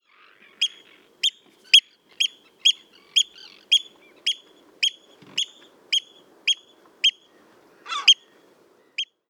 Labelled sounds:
Eurasian Oystercatcher (Haematopus ostralegus)
- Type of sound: alarm call, flight call
- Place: Skjelsviksjøen, Bindal Municipality, Nordland, Norway
- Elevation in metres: 0
- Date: 2021-06-03 19:00